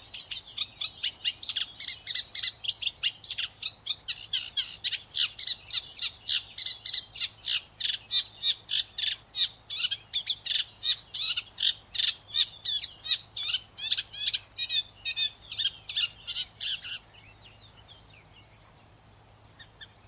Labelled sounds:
Eurasian Reed Warbler (Acrocephalus scirpaceus)
- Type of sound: song